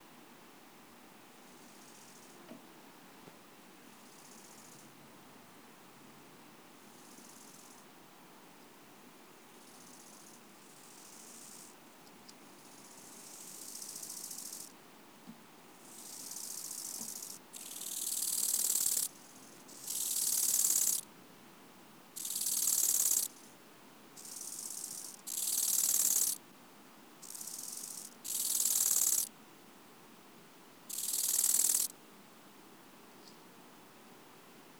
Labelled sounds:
Eisentraut's Bow-winged Grasshopper (Chorthippus eisentrauti)
- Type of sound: calling song
- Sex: male
- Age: adult
- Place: Lombardia, Val Corta südl. Tartano, Italy
- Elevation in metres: 1200
- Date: 1991-09-01
- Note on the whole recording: Filename: 0465.wav; light: sunshine; tape: UX-Pro90; tape no.: SO5/91:450-495